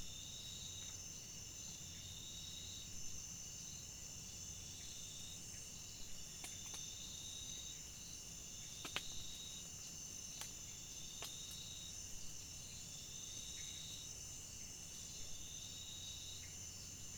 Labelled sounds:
Common Potoo (Nyctibius griseus)
- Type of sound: song